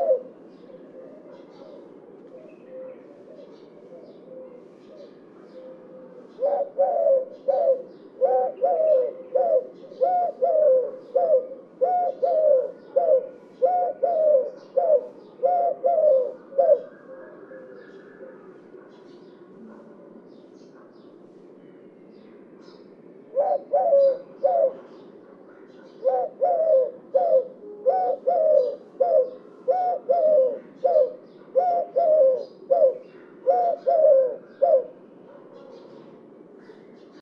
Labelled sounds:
Eurasian Collared Dove (Streptopelia decaocto)
- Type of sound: song